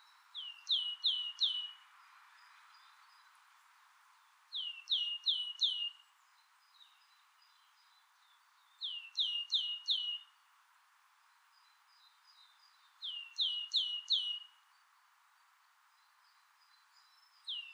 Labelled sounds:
Willow Tit (Poecile montanus)
- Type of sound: song